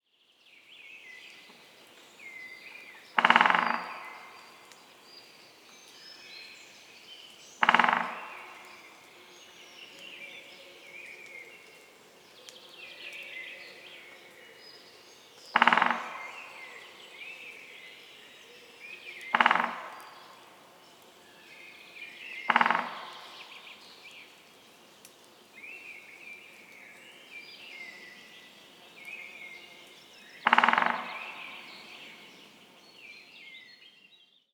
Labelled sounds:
Great Spotted Woodpecker (Dendrocopos major)
- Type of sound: drumming
- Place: Tychy, Mikołów County, śląskie, Poland
- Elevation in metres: 300
- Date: 2022-05-14 08:00